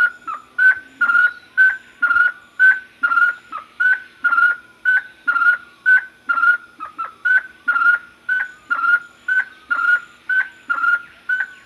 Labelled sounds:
Chestnut-headed Crake (Rufirallus castaneiceps)